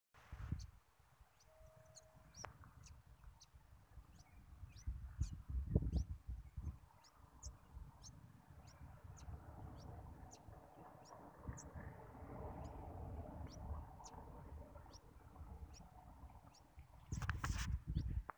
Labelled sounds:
Pin-tailed Whydah (Vidua macroura)
- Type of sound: call
- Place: kwakilusu, oloitoktok, Kenya
- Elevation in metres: 1400
- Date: 2018-01-11 15:38